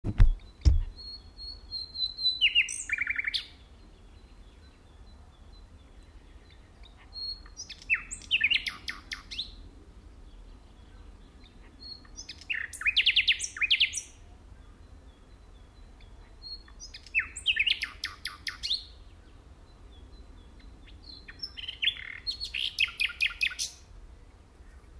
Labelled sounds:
Common Nightingale (Luscinia megarhynchos)
- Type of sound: song
- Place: Eğirdir, Eğirdir, Isparta, Turkey
- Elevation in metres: 900
- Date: 2018-04-14 09:30
- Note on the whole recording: The details same with the recording XC411565